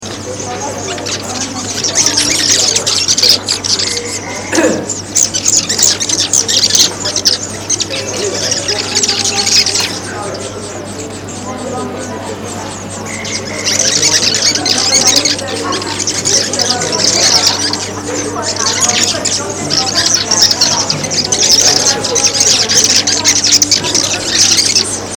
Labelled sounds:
Bornean Swiftlet (Collocalia dodgei)
- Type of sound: call, song
- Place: Tambunan (near Penampang), Bahagian Pedalaman, Sabah, Malaysia
- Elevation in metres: 1700
- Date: 2019-04-30 18:30
- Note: Calls from nesting birds